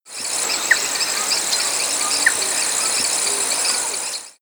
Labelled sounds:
Ash-throated Crake (Mustelirallus albicollis)
- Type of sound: call
- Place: Savane Beauséjour, Montsinéry-Tonnegrande, French Guiana
- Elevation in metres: 10
- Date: 2020-02-09 18:00